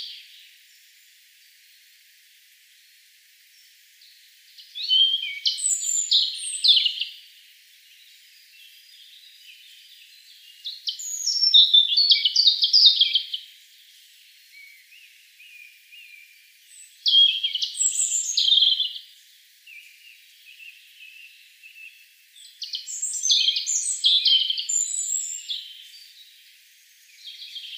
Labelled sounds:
European Robin (Erithacus rubecula)
- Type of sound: song